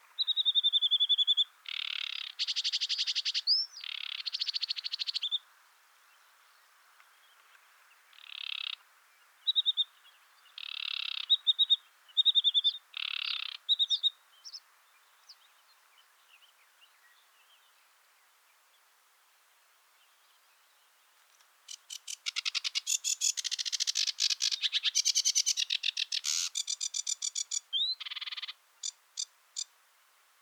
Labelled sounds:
Sedge Warbler (Acrocephalus schoenobaenus)
- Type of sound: song
- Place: Lawki Swamp, Biebrzanski NP, Gmina Trzcianne (near Stójka), moniecki, podlaskie, Poland
- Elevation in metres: 100
- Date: 2020-06-15 11:00
- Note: final phrases in fly; such as: XC692041